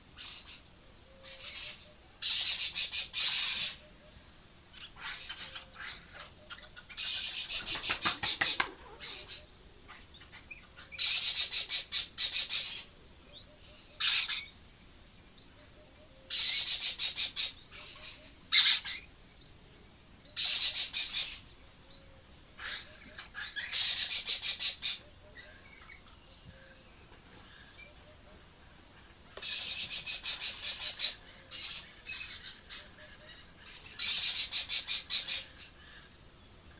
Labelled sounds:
Lesser Kestrel (Falco naumanni)